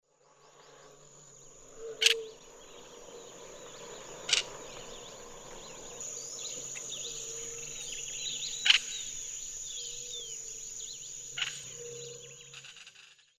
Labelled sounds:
Ringed Kingfisher (Megaceryle torquata)
- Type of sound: flight call
- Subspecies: torquata
- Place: Manabí: S of San Vicente, Ecuador
- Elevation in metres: 0